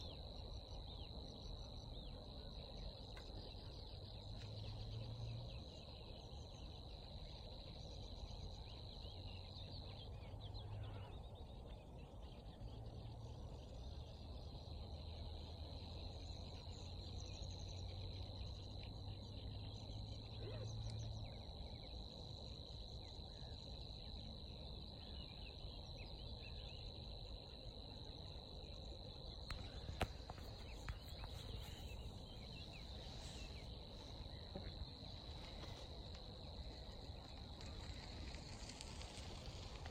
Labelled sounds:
Savi's Warbler (Locustella luscinioides)
- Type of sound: song
- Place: Örebro Municipality, Örebro län, Sweden
- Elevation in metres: 30
- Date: 2019-05-14 07:55